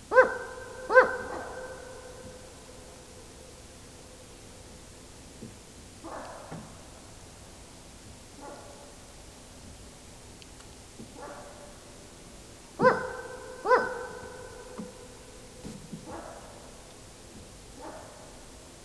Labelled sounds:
Ural Owl (Strix uralensis)
- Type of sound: alarm call